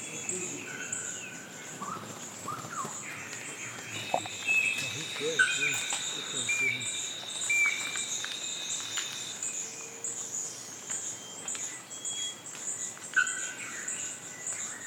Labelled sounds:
White-throated Woodcreeper (Xiphocolaptes albicollis)
- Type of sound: song